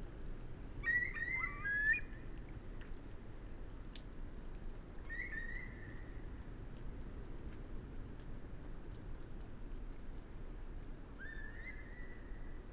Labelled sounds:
Eurasian Curlew (Numenius arquata)